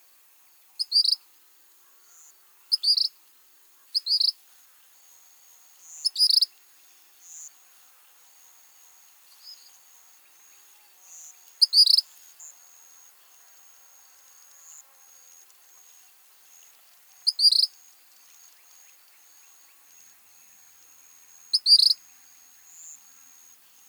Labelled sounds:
Grey Kingbird (Tyrannus dominicensis)